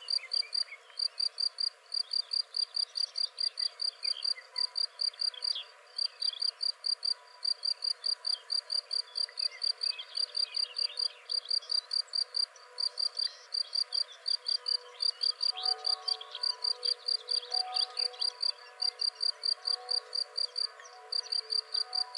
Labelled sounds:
Field Cricket (Gryllus campestris)
- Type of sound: song